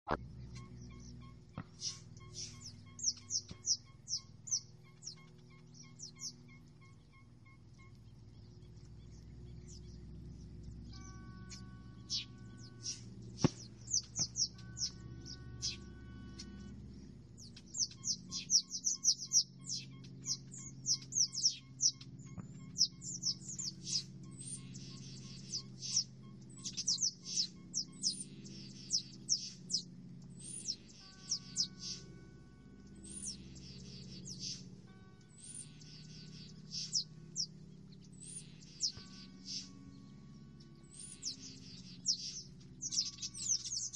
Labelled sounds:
Black-headed Weaver (Ploceus melanocephalus)
- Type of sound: call, song
- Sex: female, male
- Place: brazo del este, sevilla, andalucía, Spain
- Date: 2015-07-29